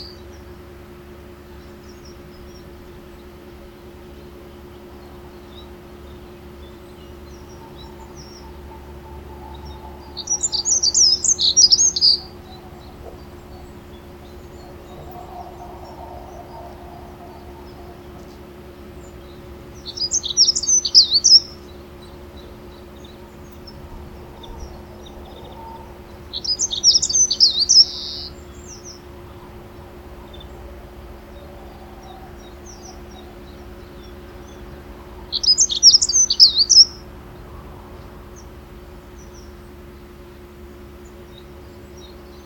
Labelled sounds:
Dunnock (Prunella modularis)
- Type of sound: song